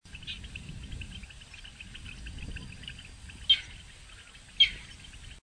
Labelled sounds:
Striated Heron (Butorides striata)
- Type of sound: call
- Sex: female, male
- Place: Estancia S. Juan Poriahu, Corrientes -27.42, -57.11, Argentina
- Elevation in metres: 70
- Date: 1998-04-02 07:00
- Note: Calls of one heron in marsh vegetation